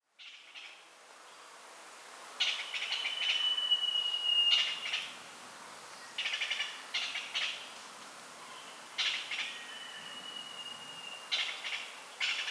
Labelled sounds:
Bay Woodpecker (Blythipicus pyrrhotis)
- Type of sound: call, song
- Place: KM34.5 Ridge Fork, Doi Inthanon National Park, Thailand
- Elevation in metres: 1600
- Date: 2021-03-25 16:53